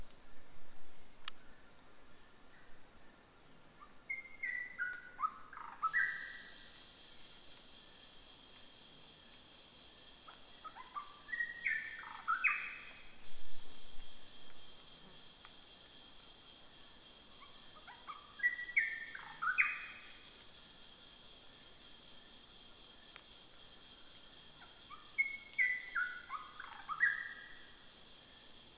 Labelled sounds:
Western Nicator (Nicator chloris)
- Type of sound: song
- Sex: male
- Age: adult
- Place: Nki National Park near Ikwa bai, Cameroon
- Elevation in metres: 600
- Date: 2024-03-22 09:00
- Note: No modification. Primary forest, very open, tall trees, closed canopy, on a hill side. Bird is in the canopy, which seemed odd for the species. I followed it for a while to get a positive ID, which I managed to do. In the distance there is another bird calling, so I assume this one had taken a high point on a hill to maximize acoustic amplification of his song in defense of his territory